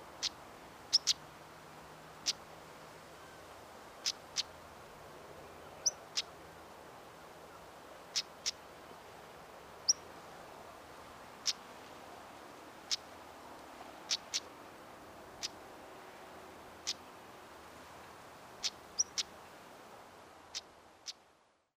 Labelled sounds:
European Stonechat (Saxicola rubicola)
- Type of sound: call